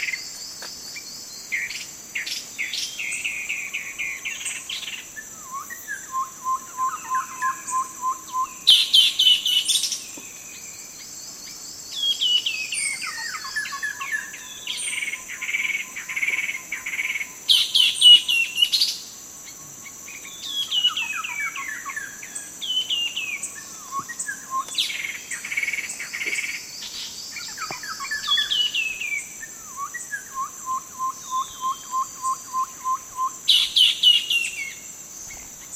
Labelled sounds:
Black-throated Babbler (Stachyris nigricollis)